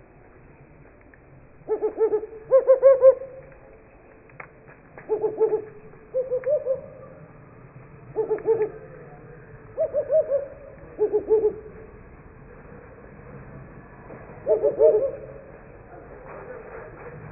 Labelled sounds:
Mottled Wood Owl (Strix ocellata)
- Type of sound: call